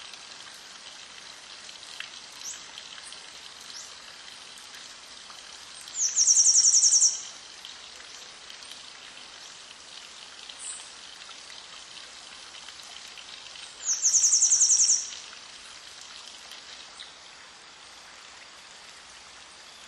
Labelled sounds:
Temminck's Seedeater (Sporophila falcirostris)
- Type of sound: song